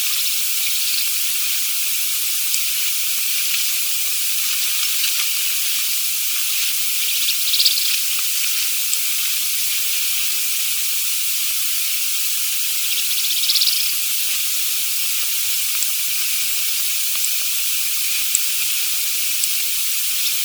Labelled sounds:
Cordilleran Canastero (Asthenes modesta)
- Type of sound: song